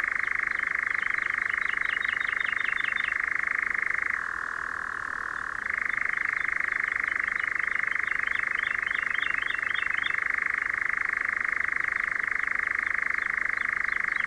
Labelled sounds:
European Nightjar (Caprimulgus europaeus)
- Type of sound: song